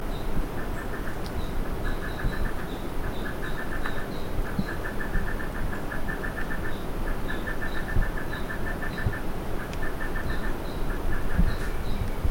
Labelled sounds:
Blackish Tapaculo (Scytalopus latrans)
- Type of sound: call, song
- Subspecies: subcinereus
- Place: Reserva Tapichalaca, Sendero Jocotoco (stakeout), Zamora Chinchipe, Ecuador
- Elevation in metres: 2600
- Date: 2020-02-05 09:59